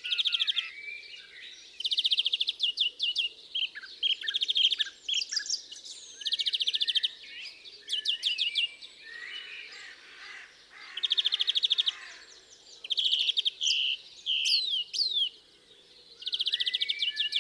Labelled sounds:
European Greenfinch (Chloris chloris)